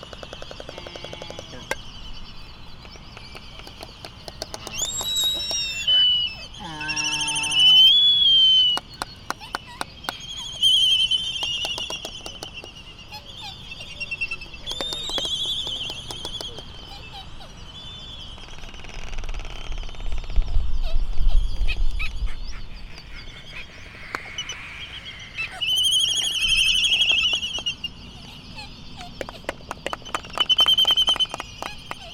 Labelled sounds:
Laysan Albatross (Phoebastria immutabilis)